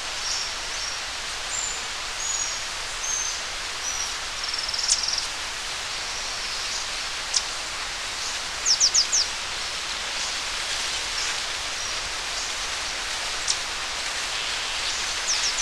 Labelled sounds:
Streak-capped Antwren (Terenura maculata)
- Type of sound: call